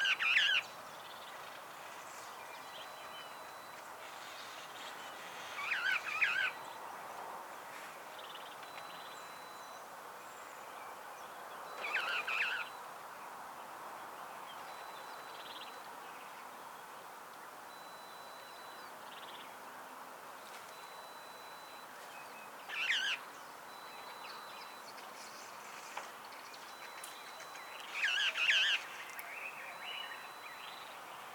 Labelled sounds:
Cape Starling (Lamprotornis nitens)
- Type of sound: call